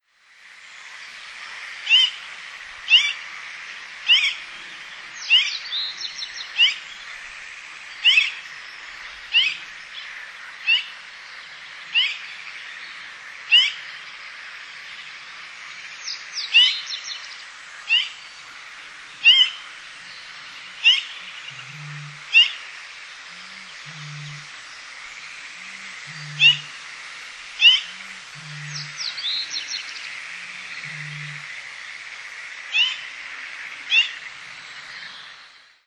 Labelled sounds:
Western Marsh Harrier (Circus aeruginosus)
- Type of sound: alarm call, begging call
- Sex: female
- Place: Gmina Twardogóra (near Droździęcin), oleśnicki, Województwo dolnośląskie, Poland
- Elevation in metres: 130
- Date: 2015-05-05 07:37
- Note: Probably nestling female was very excited and called a male, who was hunted in other part of pond